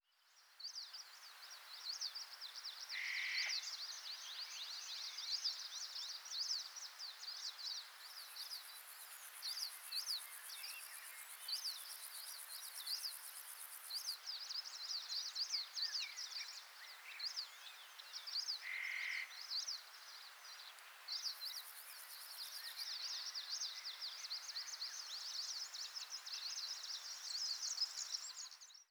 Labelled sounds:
Spotted Nutcracker (Nucifraga caryocatactes)
- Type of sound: call
- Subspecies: rothschildi
- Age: adult
- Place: Ili-Alatau NP, Karasay District, Almaty Province, Kazakhstan
- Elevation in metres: 2300
- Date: 2023-06-13 11:00